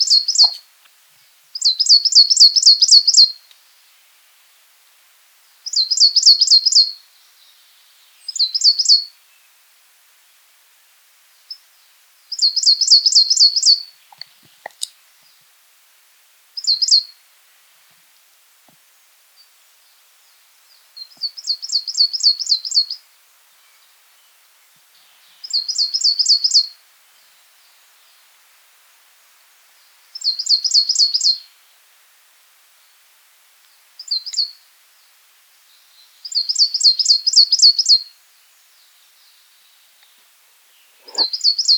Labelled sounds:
Coal Tit (Periparus ater)
- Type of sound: call
- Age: adult
- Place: Gmina Łabowa (near Łosie), nowosądecki, Małopolskie, Poland
- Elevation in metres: 750
- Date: 2021-04-02 10:30